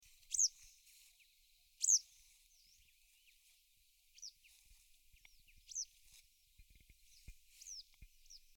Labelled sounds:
Eastern Yellow Wagtail (Motacilla tschutschensis)
- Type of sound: call
- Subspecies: macronyx
- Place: Kiat Ngong wetland, Laos
- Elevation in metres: 150
- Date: 2008-12-20 06:00